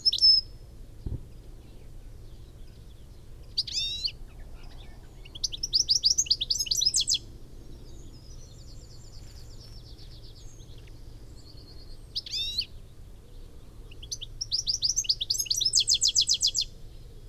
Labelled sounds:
European Goldfinch (Carduelis carduelis)